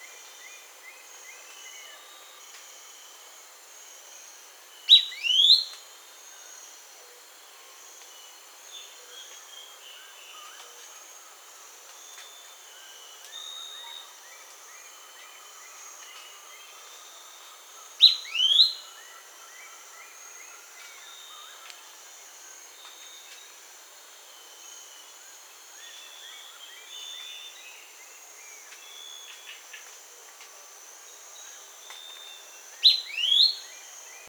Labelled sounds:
Fuscous Flycatcher (Cnemotriccus fuscatus)
- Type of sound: song